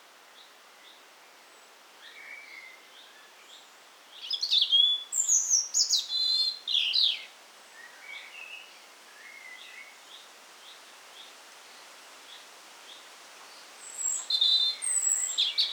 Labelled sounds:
European Robin (Erithacus rubecula)
- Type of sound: song